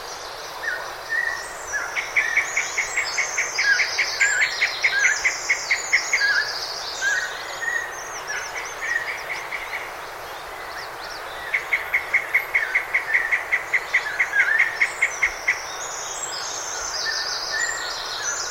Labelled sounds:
Giant Laughingthrush (Ianthocincla maxima)
- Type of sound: song
- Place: Gaodianzi, Rilong, Sichuan, China
- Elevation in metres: 3500
- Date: 2015-06-07 09:00